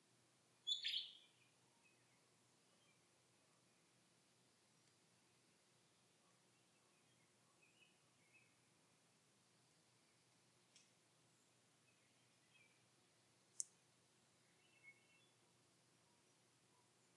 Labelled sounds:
Pine Grosbeak (Pinicola enucleator)